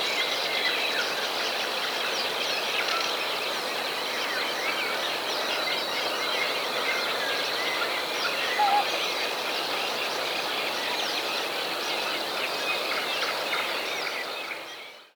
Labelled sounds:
Savi's Warbler (Locustella luscinioides)
- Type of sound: song